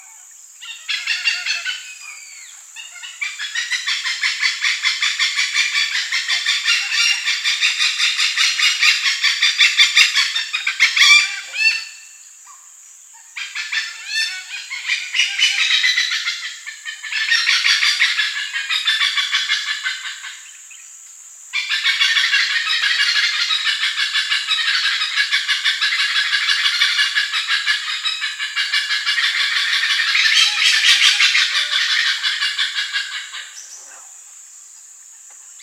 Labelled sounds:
Oriental Pied Hornbill (Anthracoceros albirostris)
- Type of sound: call
- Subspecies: convexus
- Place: near Tenegang tributary, Lower Kinabatangan River, Sabah, Borneo, Malaysia
- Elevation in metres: 10
- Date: 2018-02-20 10:00